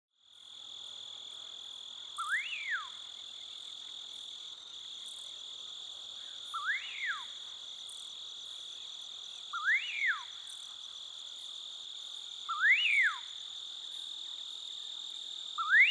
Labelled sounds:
Pauraque (Nyctidromus albicollis)
- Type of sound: song
- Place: Salineno Shortcut Road, Salineno, Starr County, Texas, United States
- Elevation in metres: 80
- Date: 2015-05-11 04:26